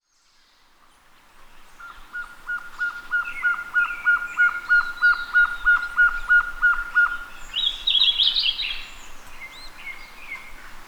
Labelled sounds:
Gartered Trogon (Trogon caligatus)
- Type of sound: song
- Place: Chapayal, Cayo District, Belize
- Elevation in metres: 550
- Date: 2023-04-24 06:50